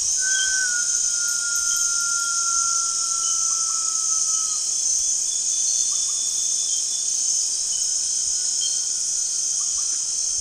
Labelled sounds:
White-winged Potoo (Nyctibius leucopterus)